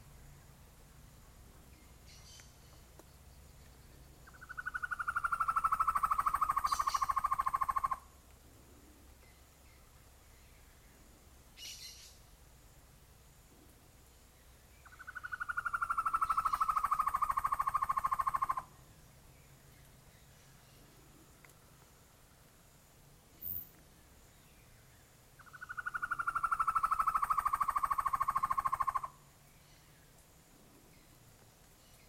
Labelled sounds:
Masked Antpitta (Hylopezus auricularis)
- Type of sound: song